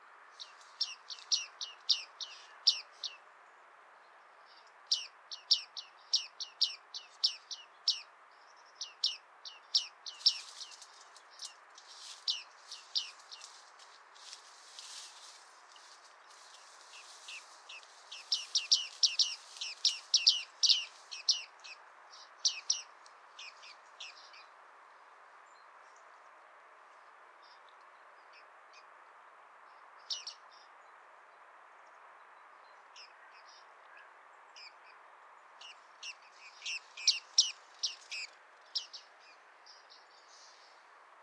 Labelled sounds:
Bearded Reedling (Panurus biarmicus)
- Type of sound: call, flight call
- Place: Arrondissement de Mâcon (near Crêches-sur-Saône), Saône-et-Loire, Bourgogne-Franche-Comté, France
- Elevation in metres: 170
- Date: 2021-10-25 08:00